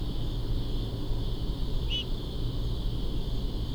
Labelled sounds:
Rose-breasted Grosbeak (Pheucticus ludovicianus)
- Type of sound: nocturnal flight call
- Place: Elkins Park, PA, United States
- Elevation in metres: 60
- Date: 2022-09-16 01:20